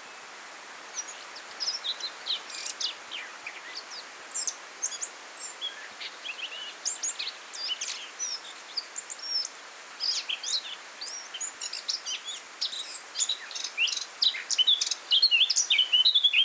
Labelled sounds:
Eurasian Blackcap (Sylvia atricapilla)
- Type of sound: song